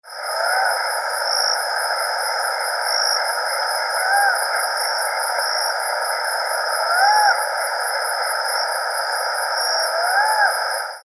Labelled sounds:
Black-banded Owl (Strix huhula)
- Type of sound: song
- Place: Acambuco, Tartagal, Salta, Argentina
- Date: 2005-03-26